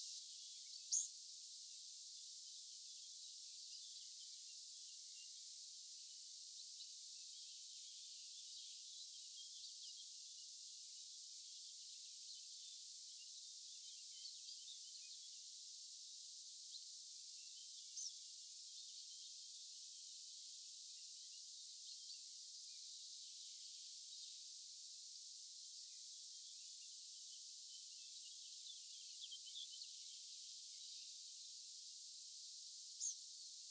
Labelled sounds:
Tree Pipit (Anthus trivialis)
- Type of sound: flight call
- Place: Augsburg, Siebenbrunn, Siebenbrunner Wiese, Germany
- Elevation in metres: 500
- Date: 2016-07-07 06:30
- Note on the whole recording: at the edge of mixed forest --recorder was fastened in a bush of this large meadow (mainly agriculturally unused) - sound was trapped